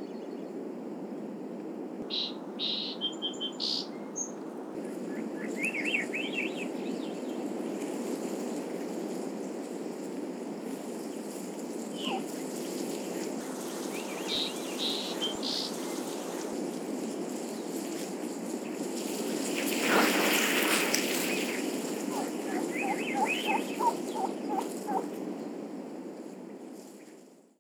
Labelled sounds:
Wild Turkey (Meleagris gallopavo)
- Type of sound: call